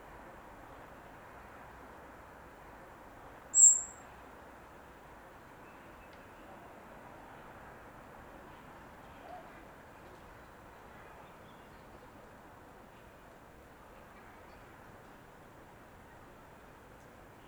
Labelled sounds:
Grey-backed Thrush (Turdus hortulorum)
- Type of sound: call